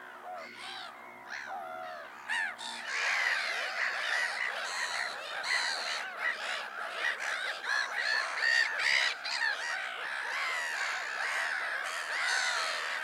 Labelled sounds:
Black-headed Gull (Chroicocephalus ridibundus)
- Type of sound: call